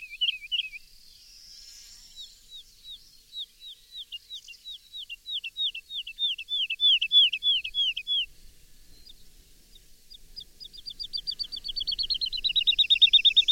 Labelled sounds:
Woodlark (Lullula arborea)
- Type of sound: song